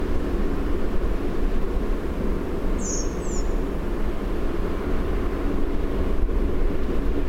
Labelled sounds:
Common Blackbird (Turdus merula)
- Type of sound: nocturnal flight call
- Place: Guernsey, Vale, France
- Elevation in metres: 10
- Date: 2020-11-04 23:45
- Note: There was a strong passage of turdus sp during the night. This recording site is on the coast and migrants were on the move during the dark hours